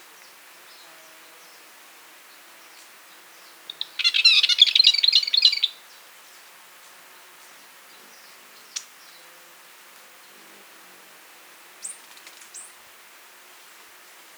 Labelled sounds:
Scarlet-bellied Mountain Tanager (Anisognathus igniventris)